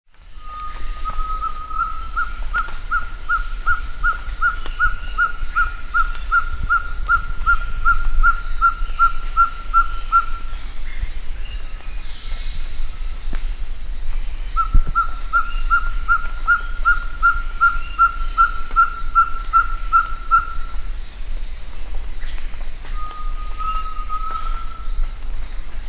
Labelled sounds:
Ferruginous Pygmy Owl (Glaucidium brasilianum)
- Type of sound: song
- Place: Otorongo Lodge, Loreto, Peru
- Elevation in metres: 100
- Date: 2010-05-30 8:30